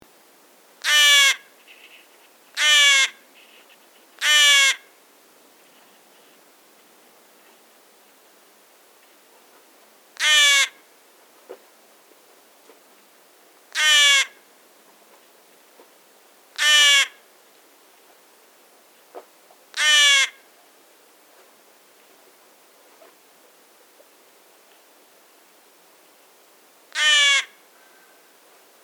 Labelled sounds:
Clark's Nutcracker (Nucifraga columbiana)
- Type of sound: call
- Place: Mesa Lakes, Grand Mesa, Mesa Co., Colorado, United States
- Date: 2008-03-09 16:45